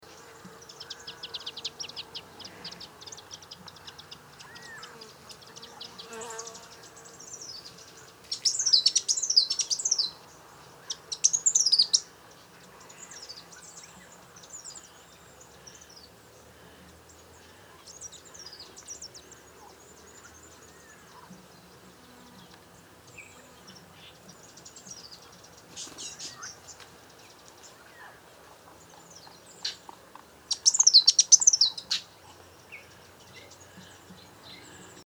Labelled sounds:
Yellow-rumped Thornbill (Acanthiza chrysorrhoa)
- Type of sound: call, song
- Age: adult
- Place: Bakers Beach, Tasmania, Australia
- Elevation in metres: 10
- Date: 2020-06-29 10:00
- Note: Calls and song by an unseen Yellow-rumped Thornbill (another 1/2 birds in the background)